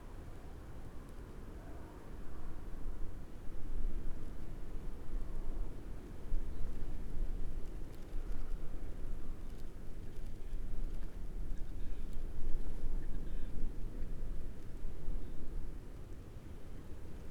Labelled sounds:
Grey Partridge (Perdix perdix)
- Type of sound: call